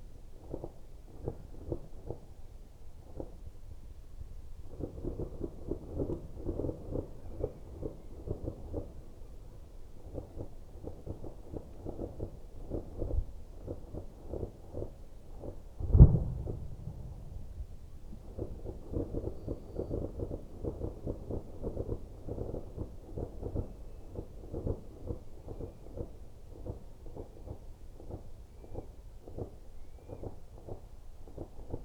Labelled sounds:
Tawny Owl (Strix aluco)
- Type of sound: call